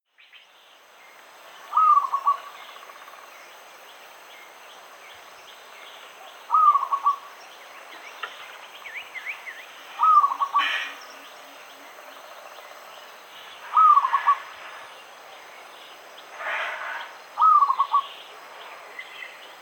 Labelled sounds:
Zebra Dove (Geopelia striata)
- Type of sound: song
- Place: Thai Samakkhi Village, Amphoe Wang Nam Khiao, Chang Wat Nakhon Ratchasima, Thailand
- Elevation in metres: 440
- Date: 2020-08-09 06:45